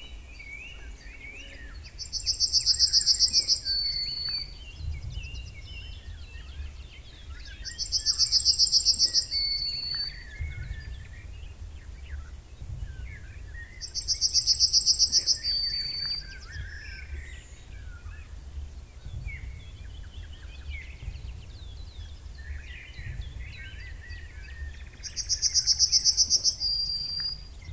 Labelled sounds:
Yellowhammer (Emberiza citrinella)
- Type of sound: evening song